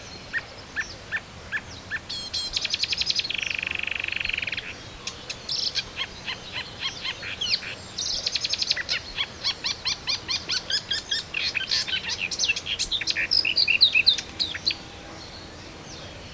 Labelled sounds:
Marsh Warbler (Acrocephalus palustris)
- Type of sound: song